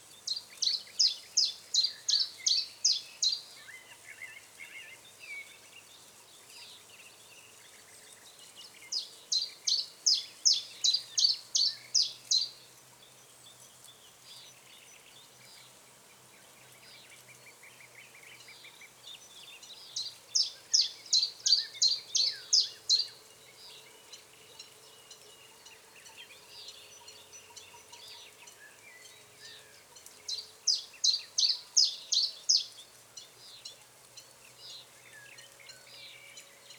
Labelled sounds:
Common Chiffchaff (Phylloscopus collybita)
- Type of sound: song